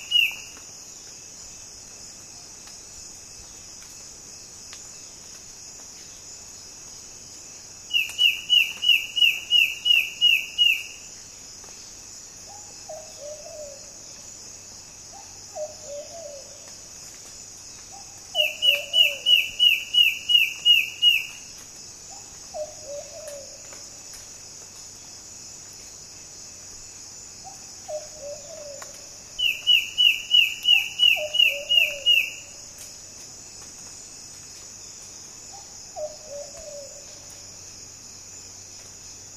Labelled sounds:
Black-headed Antbird (Percnostola rufifrons)
- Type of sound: song